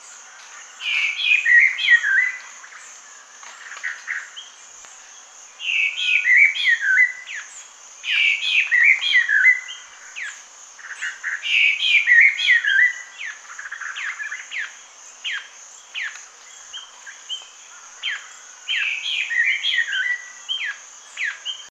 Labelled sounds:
Red-capped Robin-Chat (Cossypha natalensis)
- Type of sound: song